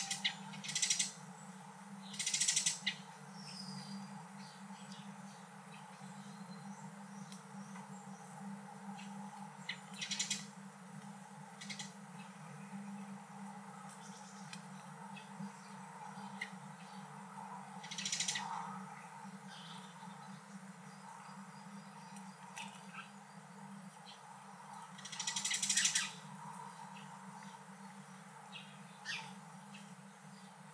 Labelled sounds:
Eurasian Tree Sparrow (Passer montanus)
- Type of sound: call